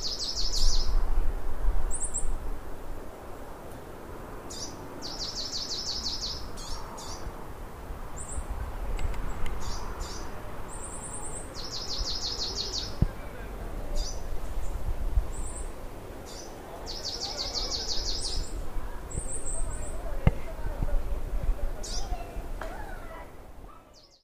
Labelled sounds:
Coal Tit (Periparus ater)